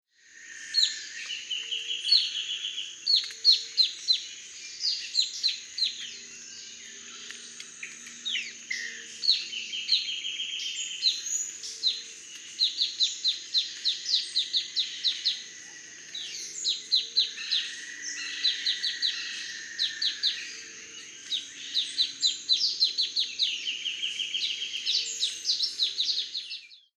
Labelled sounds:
Dot-winged Antwren (Microrhopias quixensis)
- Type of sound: call
- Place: Carara NP area, Puntarenas, Costa Rica
- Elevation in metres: 10
- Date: 2010-03-23 07:05
- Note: (Background: Barred Antshrike, Dusky Antbird, Slate-headed Tody Flycatcher)